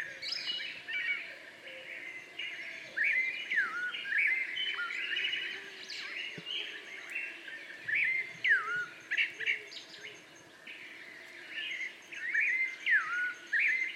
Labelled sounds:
Rufous-backed Thrush (Turdus rufopalliatus)
- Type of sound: song